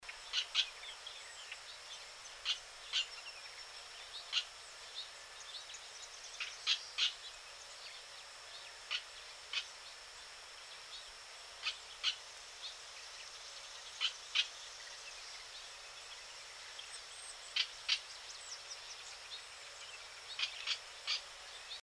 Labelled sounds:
Virginia Rail (Rallus limicola)
- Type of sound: call
- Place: Michigan, Metro Beach Metropark, United States
- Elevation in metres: 180
- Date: 2016-08-07 07:30